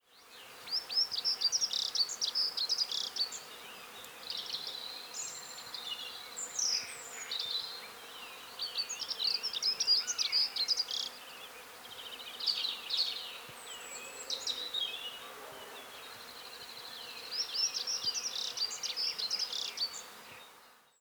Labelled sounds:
Dunnock (Prunella modularis)
- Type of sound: song
- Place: Vaour, Tarn, Occitanie, France
- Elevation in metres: 440
- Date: 2018-04-15 12:30